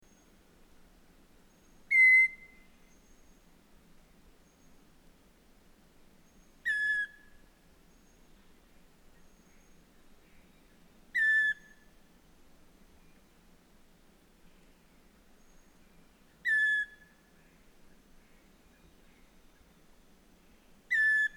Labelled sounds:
Southern Nightingale-Wren (Microcerculus marginatus)
- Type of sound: song
- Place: Parauapebas, State of Pará- Serra do Carajás-Serra Norte, Brazil
- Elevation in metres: 360
- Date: 2019-04-25 07:30